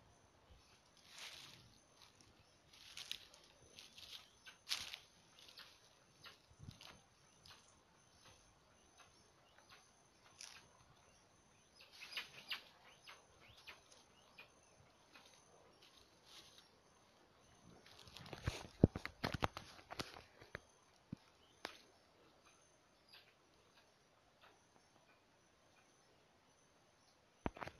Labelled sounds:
Sickle-winged Guan (Chamaepetes goudotii)
- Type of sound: song